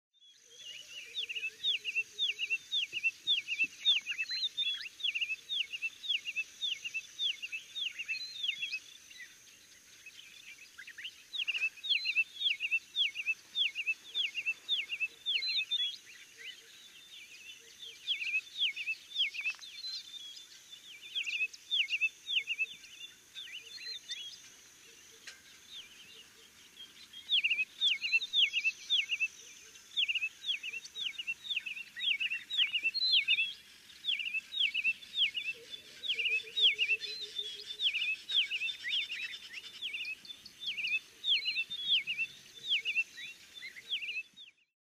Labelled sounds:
Yellow-throated Longclaw (Macronyx croceus)
- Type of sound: song
- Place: Oribi gorge, Kwazulu-Natal, South Africa
- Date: 2014-10-31 10:00